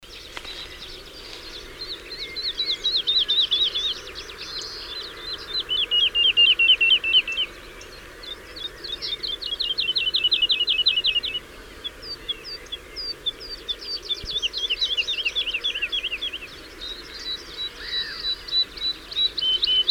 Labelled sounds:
Woodlark (Lullula arborea)
- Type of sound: song
- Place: Haaksbergerveen (near Haaksbergen), Haaksbergen, Overijssel, Netherlands
- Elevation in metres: 40
- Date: 2020-05-06 20:42